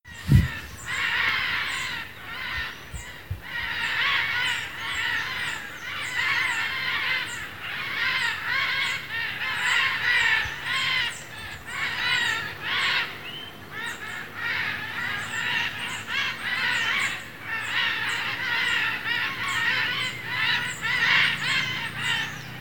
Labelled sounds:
Military Macaw (Ara militaris)
- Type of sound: flight call
- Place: Minca, Magdalena, Colombia
- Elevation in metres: 550
- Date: 2018-02-18 06:20